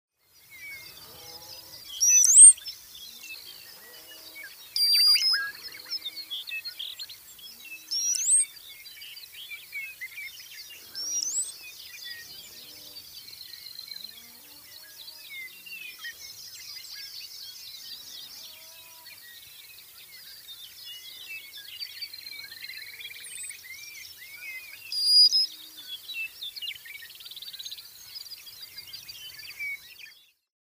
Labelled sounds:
Brown-headed Cowbird (Molothrus ater)
- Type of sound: flight call
- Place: BLM grasslands, north of Glasgow, Valley County, Montana, United States
- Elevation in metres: 850
- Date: 2015-06-05 06:36
- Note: called when about to land on fence and just after take-off, grasslands